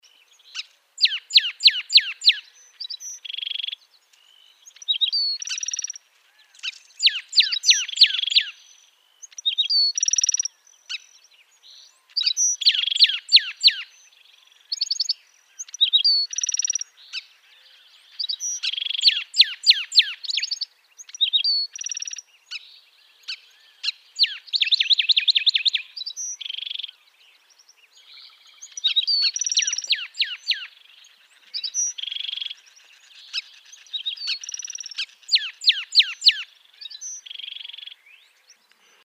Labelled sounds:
Canyon Towhee (Melozone fusca)
- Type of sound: song
- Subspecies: mesoleuca
- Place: Portal, Arizona, United States
- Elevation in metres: 1400
- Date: 2015-04-25 05:24
- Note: on this date, this is individual no 3, within earshot of nos 1 and 2